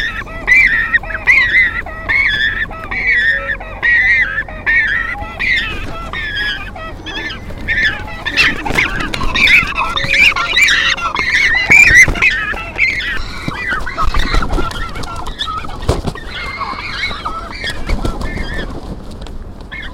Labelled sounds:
European Shag (Gulosus aristotelis)